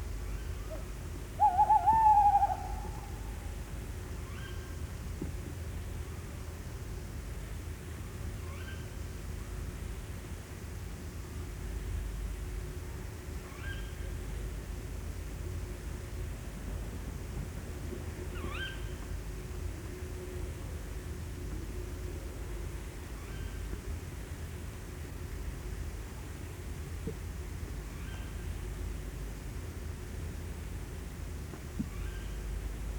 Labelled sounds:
Tawny Owl (Strix aluco)